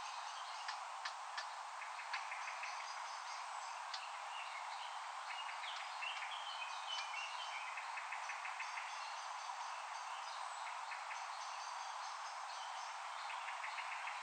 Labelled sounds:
Eurasian Blackcap (Sylvia atricapilla)
- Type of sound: alarm call